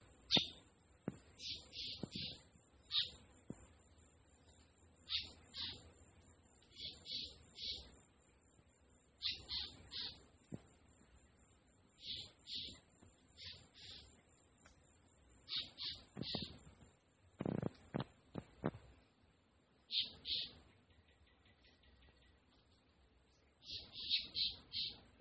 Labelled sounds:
Black-backed Puffback (Dryoscopus cubla)
- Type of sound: call
- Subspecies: affinis
- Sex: female, male
- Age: adult
- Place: Pugu Hills Nature Forest, Tanzania
- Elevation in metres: 200
- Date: 2024-04-10 14:44